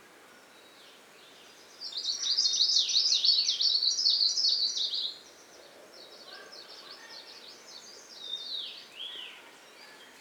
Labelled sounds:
Two-barred Warbler (Phylloscopus plumbeitarsus)
- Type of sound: song